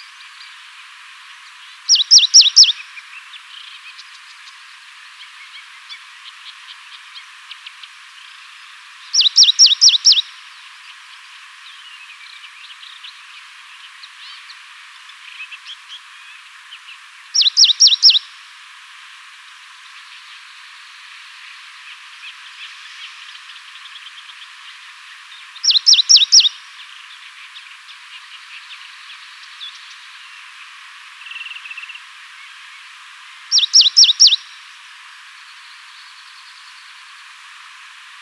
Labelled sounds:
Dusky Warbler (Phylloscopus fuscatus)
- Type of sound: song